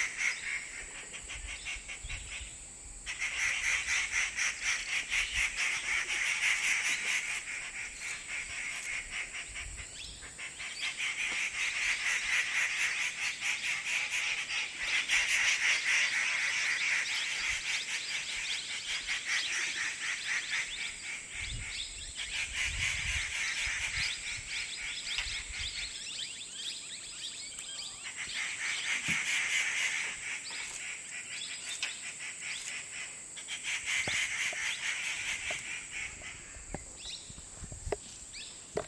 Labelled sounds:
Rufous Treepie (Dendrocitta vagabunda)
- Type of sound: call